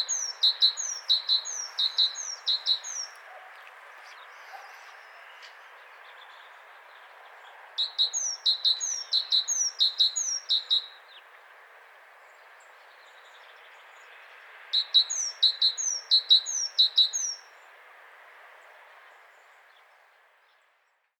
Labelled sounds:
Great Tit (Parus major)
- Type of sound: song